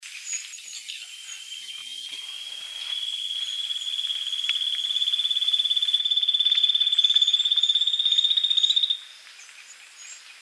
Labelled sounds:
Black-cheeked Gnateater (Conopophaga melanops)
- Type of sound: song
- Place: Serra do Quengo, Usina Frei Caneca, Jaqueira, Pernambuco, Brazil
- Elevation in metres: 750
- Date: 2003-10-03 7:05
- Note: DCB 458-8